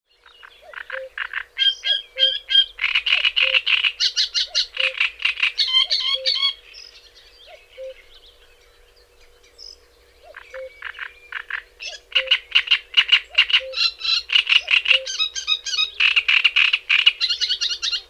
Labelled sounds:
Great Reed Warbler (Acrocephalus arundinaceus)
- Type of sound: song
- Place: Gmina Rząśnik (near Wincentowo), Wyszków County, Masovian Voivodeship, Poland
- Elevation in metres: 90
- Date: 2014-06-07 19:20